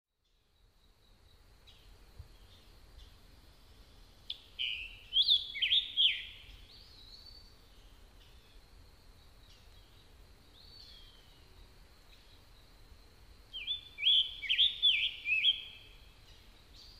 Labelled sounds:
Scarlet Tanager (Piranga olivacea)
- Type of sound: call, song
- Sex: male
- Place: Bankhead National Forest, Mt. Olive Rd., Winston County, Alabama, United States
- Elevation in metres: 280
- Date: 2017-05-29 09:00
- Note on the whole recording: Singing male in mature mixed hardwood/pine forest. Bird started some songs with "chip-burr" call note